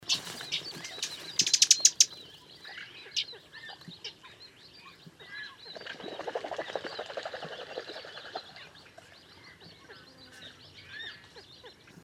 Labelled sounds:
Common Yellowthroat (Geothlypis trichas)
- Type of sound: call
- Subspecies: occidentalis
- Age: adult
- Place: Ruby Lake National Wildlife Refuge, Elko County, Nevada, United States
- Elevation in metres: 1800
- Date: 2018-06-10 12:16
- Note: two birds in chasing flight low over the top of the cattails, giving some regular churt calls and a good rattle